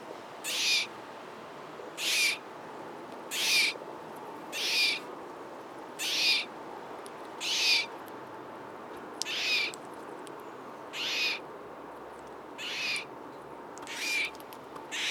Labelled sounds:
Eurasian Bullfinch (Pyrrhula pyrrhula)
- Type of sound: begging call